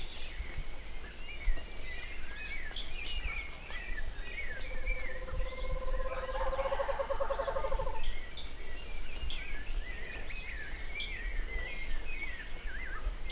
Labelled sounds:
Scaled Antpitta (Grallaria guatimalensis)
- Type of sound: subsong
- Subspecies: regulus
- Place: Distrito Metropolitano de Quito, Pichincha, Parroquia Nanegalito, Nueva Granada, Hacienda Los Yumbos, Ecuador
- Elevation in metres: 1600
- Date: 2023-11-11 05:44